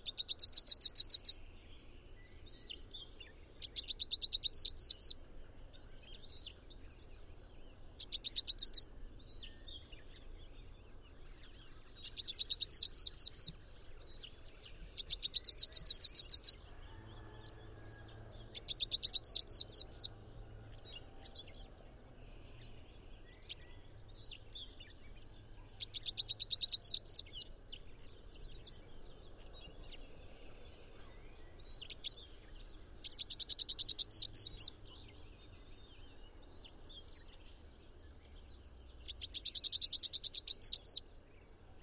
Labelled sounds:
Rufous-capped Warbler (Basileuterus rufifrons)
- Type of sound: song